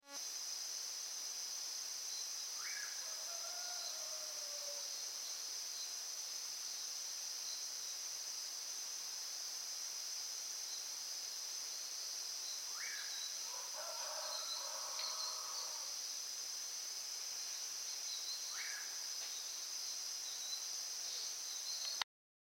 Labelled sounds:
Pauraque (Nyctidromus albicollis)
- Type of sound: song
- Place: Belo Oriente, Minas Gerais, Brazil
- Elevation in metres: 260
- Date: 2014-03-31 05:30